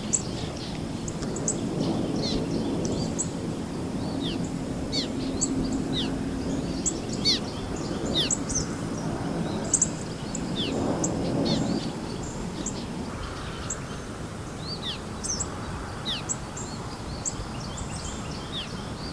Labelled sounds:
American Cliff Swallow (Petrochelidon pyrrhonota)
- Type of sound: call